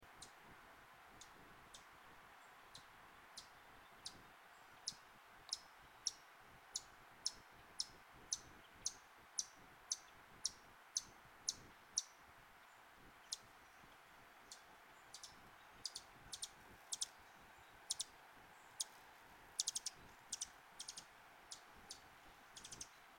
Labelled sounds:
White-eared Hummingbird (Basilinna leucotis)
- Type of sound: call
- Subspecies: leucotis
- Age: adult
- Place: Localidad Camino El Polvorín, Mexico
- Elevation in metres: 2100
- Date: 2021-10-10 08:00